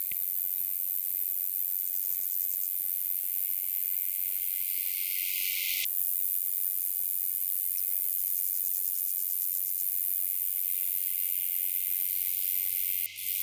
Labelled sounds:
Roesel’s Bush-cricket (Roeseliana roeselii)
- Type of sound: calling song
- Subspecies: roeselii
- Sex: male
- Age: adult
- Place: Lerida, 25 km oestl. Viella, Spain
- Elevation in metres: 1550
- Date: 1979-09-15 11:00
- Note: Filename: mero7913.wav; light: sun; tape no.: U15g; Tier in Sonne singend; anderes Tier dieser Population aufgenommen